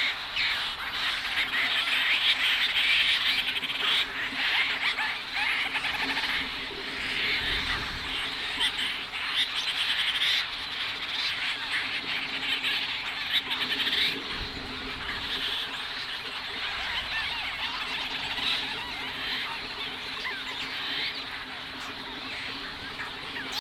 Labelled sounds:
Swinhoe's Storm Petrel (Hydrobates monorhis)